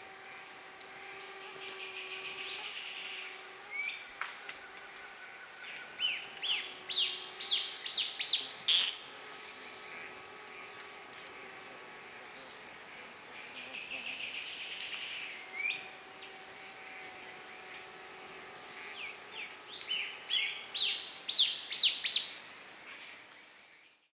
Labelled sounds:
Golden-headed Manakin (Ceratopipra erythrocephala)
- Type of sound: lekking bird